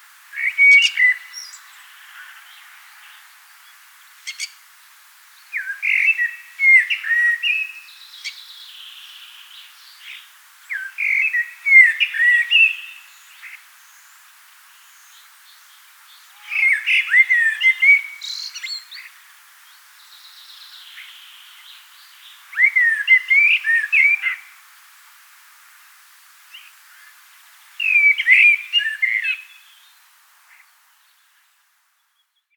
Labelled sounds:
Common Blackbird (Turdus merula)
- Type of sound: song